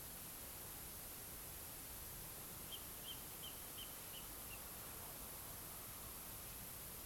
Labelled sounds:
Water Rail (Rallus aquaticus)
- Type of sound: nocturnal flight call
- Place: Pléhédel, Côtes-d'Armor, Bretagne, France
- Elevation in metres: 90
- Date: 2022-04-10 02:30
- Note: Any idea will be welcome